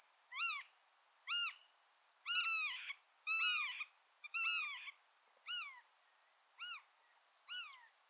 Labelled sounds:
Black-tailed Godwit (Limosa limosa)
- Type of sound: alarm call, flight call
- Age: adult
- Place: Lawki Swamp, Biebrza NP, Gm. Trzcianne, moniecki, podlaskie, Poland
- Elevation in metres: 100
- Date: 2020-05-10 20:45